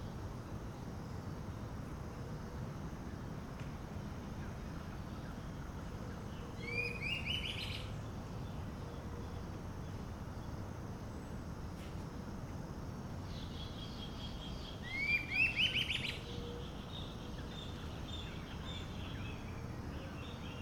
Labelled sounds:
Red-billed Scythebill (Campylorhamphus trochilirostris)
- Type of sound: song